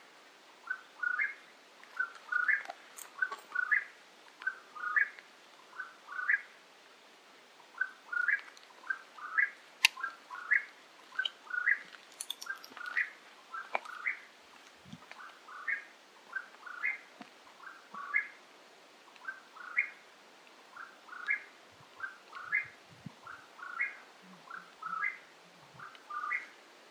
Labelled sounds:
Mexican Whip-poor-will (Antrostomus arizonae)
- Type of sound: song
- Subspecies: arizonae
- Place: Madera Canyon, Santa Cruz Co., Arizona, United States
- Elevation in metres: 1500
- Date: 2015-06-03 20:00